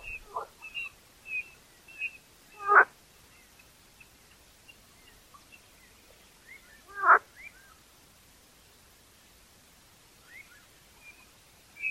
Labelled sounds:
Little Ringed Plover (Charadrius dubius)